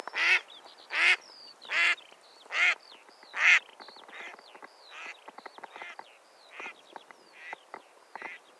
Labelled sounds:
Mallard (Anas platyrhynchos)
- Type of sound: Call
- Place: Falsterbo, Nabben - the tip only, Sweden
- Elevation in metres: 1
- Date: 2010-05-21 15:22
- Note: Female passby and calls loundly